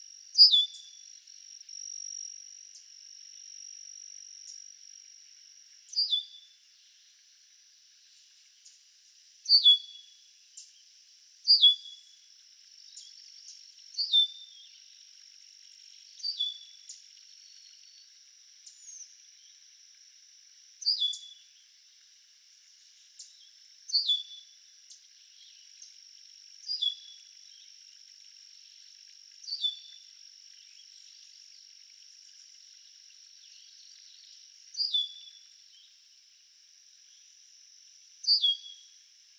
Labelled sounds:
Red-winged Blackbird (Agelaius phoeniceus)
- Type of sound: call
- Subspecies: phoeniceus
- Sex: male
- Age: adult
- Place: McCormack Lake, Mark Twain NF, MO, United States
- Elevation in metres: 180
- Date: 2023-05-22 16:41
- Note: giving a simple phrase repeatedly; an alert call?; only bird around (not a colony), an adult male